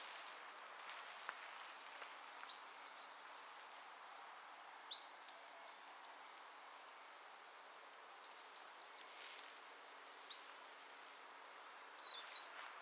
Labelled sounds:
Coal Tit (Periparus ater)
- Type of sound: call